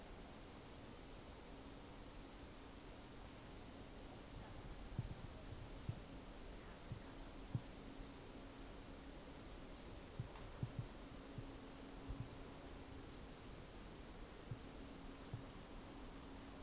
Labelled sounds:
Great Green Bush-cricket (Tettigonia viridissima)
- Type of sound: calling song
- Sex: male
- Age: adult
- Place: Camping Oldendorf, Germany
- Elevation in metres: 60
- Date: 1993-08-28 22:30
- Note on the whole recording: 1m, temp. op 1,50m(niet in boom), 7,8°C, setting:10